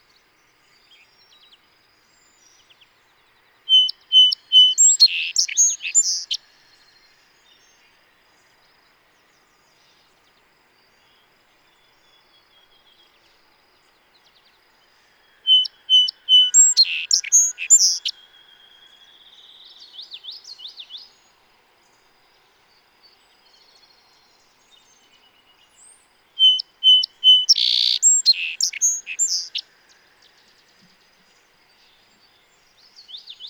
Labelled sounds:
Song Sparrow (Melospiza melodia)
- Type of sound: song